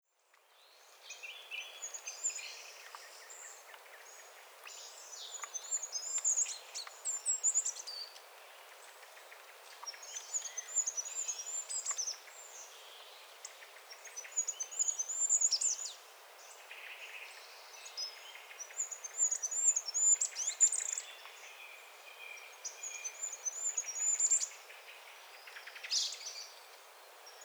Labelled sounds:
Goldcrest (Regulus regulus)
- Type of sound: song
- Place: Naturpark Stromberg-Heuchelberg, Baden-Württemberg, Germany
- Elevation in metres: 400
- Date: 2015-03-17
- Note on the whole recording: Patch of young Fir trees, surrounded by mixed forest. Late afternoon